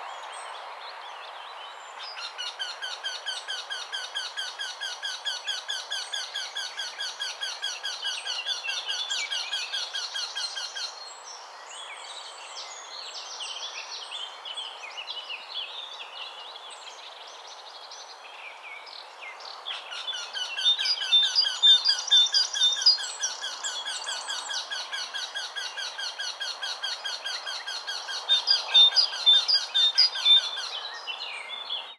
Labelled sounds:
Eurasian Wryneck (Jynx torquilla)
- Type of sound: song